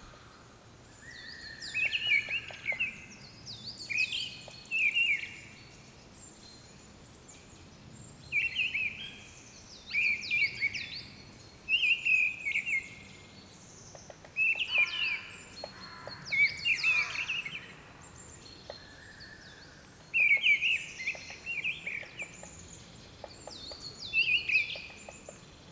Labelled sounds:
Mistle Thrush (Turdus viscivorus)
- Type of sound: song